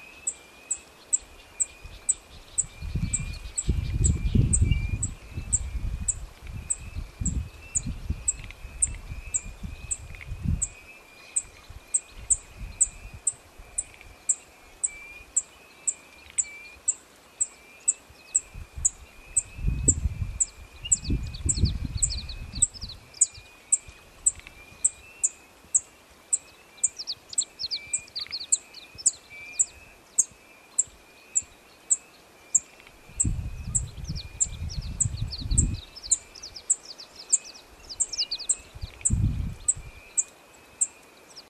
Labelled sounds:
Yellow-breasted Brushfinch (Atlapetes latinuchus)
- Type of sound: call
- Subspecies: spodionotus
- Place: Parque Nacional Cayambe Coca - Laguna San Marcos, Ecuador
- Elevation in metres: 3400
- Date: 2012-08-15 07:30